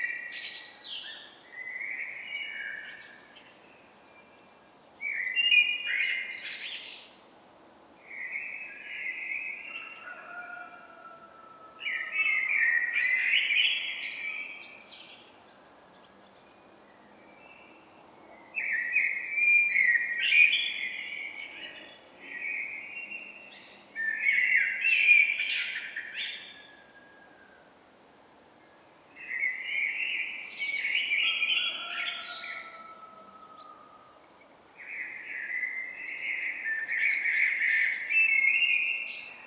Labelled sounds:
Common Blackbird (Turdus merula)